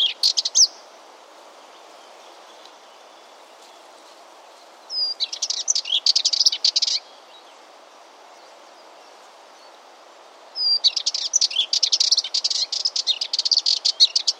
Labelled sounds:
Sardinian Warbler (Curruca melanocephala)
- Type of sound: song